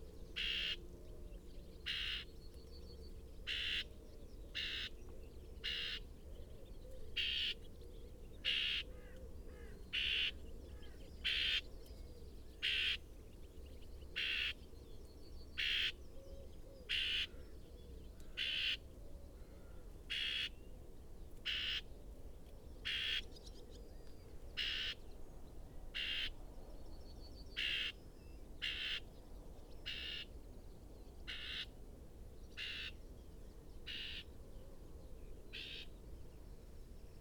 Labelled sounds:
Common Whitethroat (Curruca communis)
- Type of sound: call